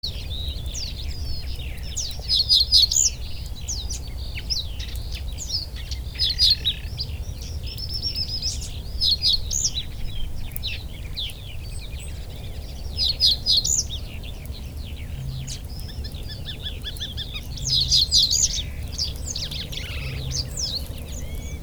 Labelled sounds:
Common Reed Bunting (Emberiza schoeniclus)
- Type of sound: song
- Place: Abzelilovskiy rayon, Respublika Bashkortostan, Russian Federation
- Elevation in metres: 400
- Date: 2016-05-06 06:30